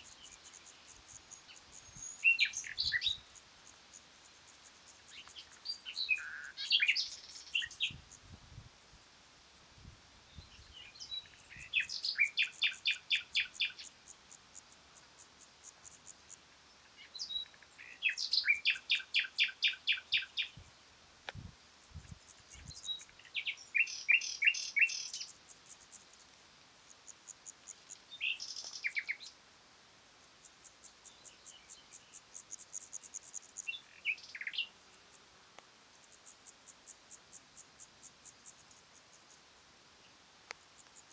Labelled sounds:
Common Nightingale (Luscinia megarhynchos)
- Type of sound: song